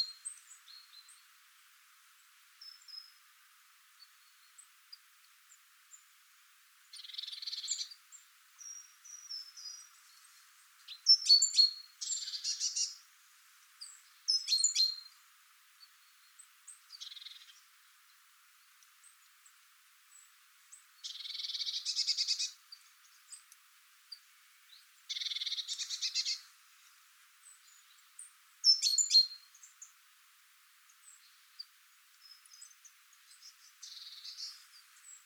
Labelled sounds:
Great Tit (Parus major)
- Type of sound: call